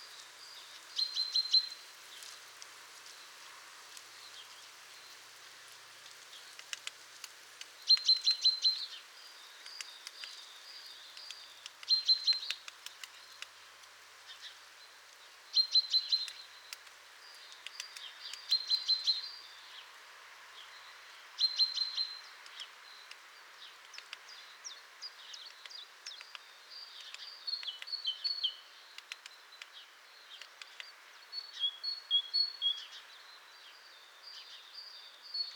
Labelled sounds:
Great Tit (Parus major)